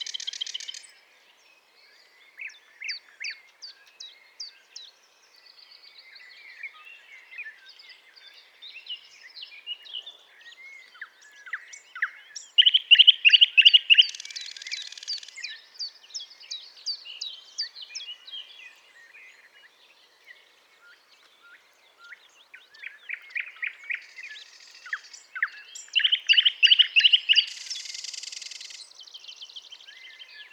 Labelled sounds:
Thrush Nightingale (Luscinia luscinia)
- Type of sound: song